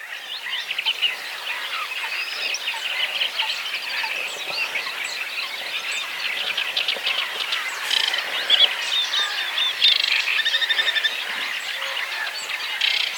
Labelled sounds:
Aquatic Warbler (Acrocephalus paludicola)
- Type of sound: call, song
- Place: Vauvert, Gard, Languedoc-Roussillon, France
- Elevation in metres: 0
- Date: 2017-05-12 06:00
- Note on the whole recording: Nice soundscape : Aquatic warbler, Cetti's warbler, Whiterbyi Reed bunting, Zitting cisticola, European bee-eater, Purple heron, Eurasian reed warbler, Great reed warbler, Gull-billed tern, Purple Swamphen, Mediterranean gull, Black-headed gull, Common nightingale, Common cuckoo, Eurasian coot, European goldfinch, Common moorhen, Melodious warbler, Common swift